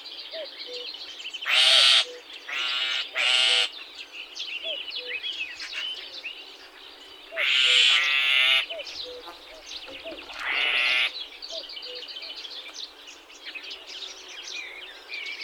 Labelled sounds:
Great Grey Shrike (Lanius excubitor)